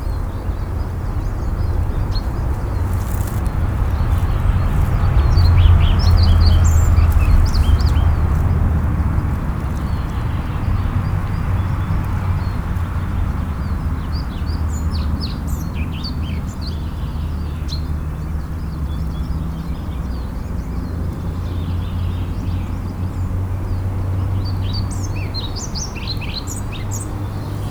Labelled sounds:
European Pied Flycatcher (Ficedula hypoleuca)
- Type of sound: song